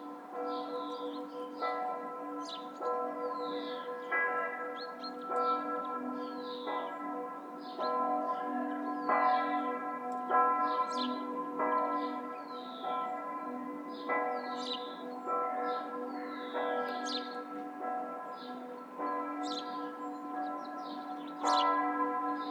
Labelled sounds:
House Sparrow (Passer domesticus)
- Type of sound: call